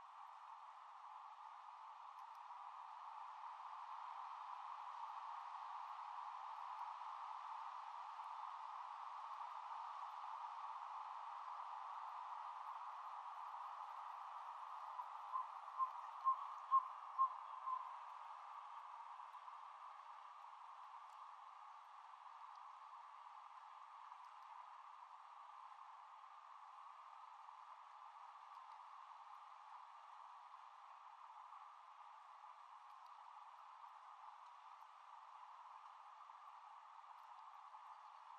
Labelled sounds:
Mountain Pygmy Owl (Glaucidium gnoma)
- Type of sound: song